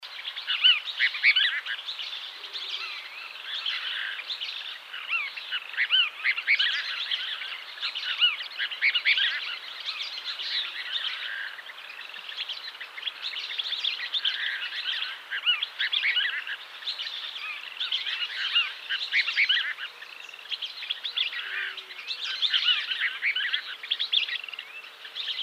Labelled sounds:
Cassin's Kingbird (Tyrannus vociferans)
- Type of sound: dawn song
- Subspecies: vociferans
- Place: Crow Valley Campground, Pawnee Grasslands, CO, United States
- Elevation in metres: 1500
- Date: 2014-06-04 04:12
- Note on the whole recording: 1st recording of this individual; almost two hours before official sunrise; more like a soundscape of dawn song by three kingbirds